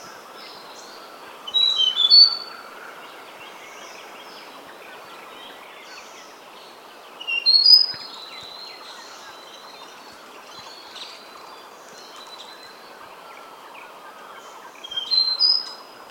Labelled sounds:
Yellow-bellied Warbler (Abroscopus superciliaris)
- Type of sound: song
- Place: below Sessni camp, EagleNest, India
- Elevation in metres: 1000
- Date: 2017-03-05 07:00
- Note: In bamboo patches along road between Sessni and Khellong at 900m